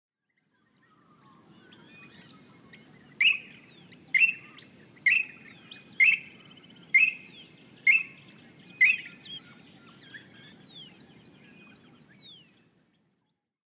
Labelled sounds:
Singing Honeyeater (Gavicalis virescens)
- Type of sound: song
- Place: Paroo Darling National Park, New South Wales, Australia
- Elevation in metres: 120
- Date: 2021-10-03 09:00